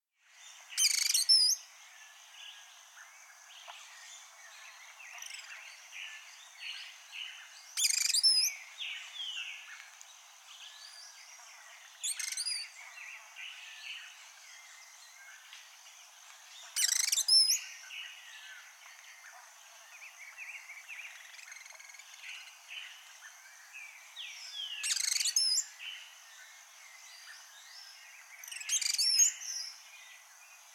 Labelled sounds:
Crested Becard (Pachyramphus validus)
- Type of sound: song
- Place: Parque Natural Augusto Rushi, São José dos Campos, SP, Brazil
- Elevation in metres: 750
- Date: 2011-10-01 07:30